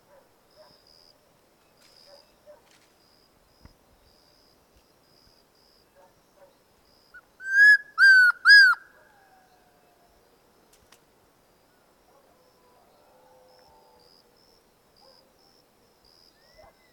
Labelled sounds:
Chestnut-crowned Antpitta (Grallaria ruficapilla)
- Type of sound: song